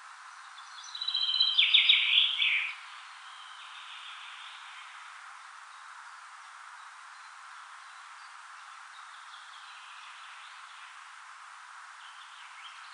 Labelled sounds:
Common Chaffinch (Fringilla coelebs)
- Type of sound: song